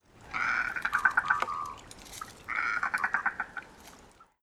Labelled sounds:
Common Merganser (Mergus merganser)
- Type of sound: song
- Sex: male
- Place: Fårskäret, Nordmaling Municipality, Västerbottens län, Sweden
- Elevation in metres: 0
- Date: 2021-04-26 06:00